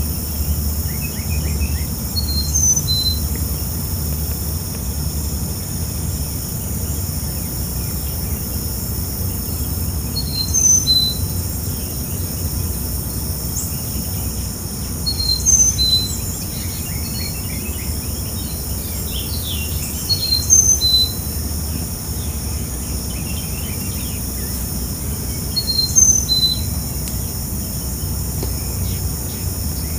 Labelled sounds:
Carolina Chickadee (Poecile carolinensis)
- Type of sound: song
- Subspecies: agilis
- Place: CDT United States La Porte, Texas, United States
- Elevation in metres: 4
- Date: 2010-07-07 06:25